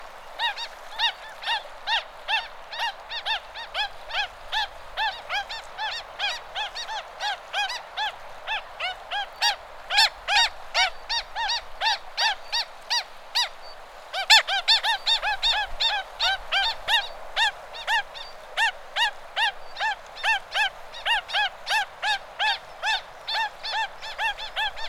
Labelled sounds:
Pied Stilt (Himantopus leucocephalus)
- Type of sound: alarm call
- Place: Cape Saunders, Dunedin City, Otago, New Zealand
- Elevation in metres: 30
- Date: 2016-11-28 06:30
- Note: Pair of birds, possibly with nest or chicks, attacked me as I passed by. Very blustery. Stereo recording